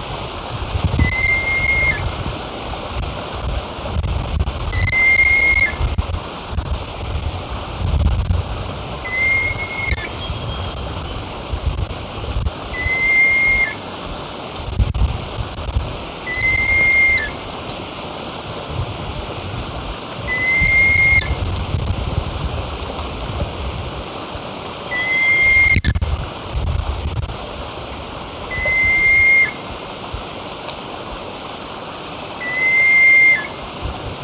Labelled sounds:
Bicolored Antpitta (Grallaria rufocinerea)
- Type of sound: song